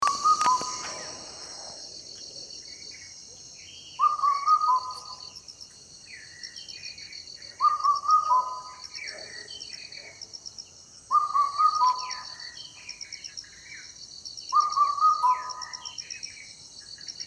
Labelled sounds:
Indian Cuckoo (Cuculus micropterus)
- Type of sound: call
- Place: Dehradun, Dehradun, Uttarakhand, India
- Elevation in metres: 600
- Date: 2014-06-28 06:00